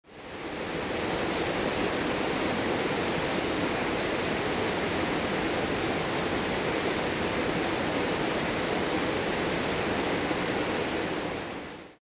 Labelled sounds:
Yellow-whiskered Bush Tanager (Chlorospingus parvirostris)
- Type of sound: song
- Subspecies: huallagae
- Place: Cañón alto río Guachicos, Vda. Porvenir, Pitalito, Huila, Colombia
- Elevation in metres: 1900
- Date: 2020-04-07 13:00